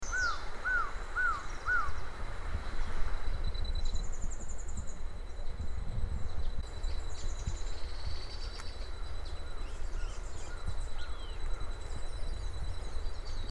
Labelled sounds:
Black-throated Trogon (Trogon rufus)
- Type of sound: song
- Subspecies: chrysochloros
- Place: Forestal Belga (Cruce Caballero), San Pedro, Misiones, Argentina
- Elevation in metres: 420
- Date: 2019-10-16 08:00